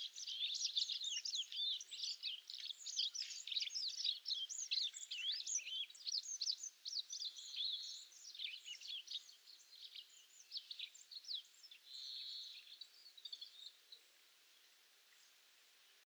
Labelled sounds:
Olive-backed Pipit (Anthus hodgsoni)
- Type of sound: subsong